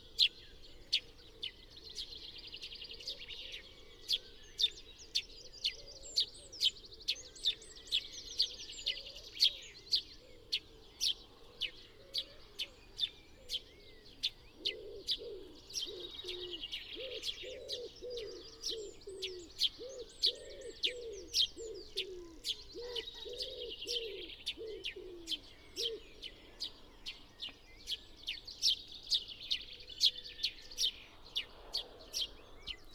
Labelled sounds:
Eurasian Tree Sparrow (Passer montanus)
- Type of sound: song